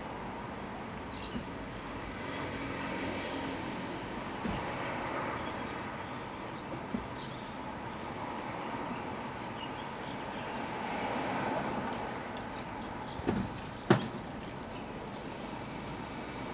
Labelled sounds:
Common Myna (Acridotheres tristis)